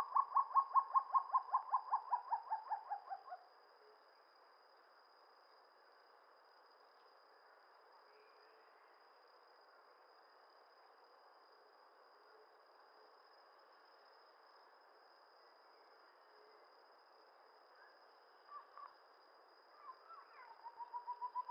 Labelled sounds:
Short-tailed Antthrush (Chamaeza campanisona)
- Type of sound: song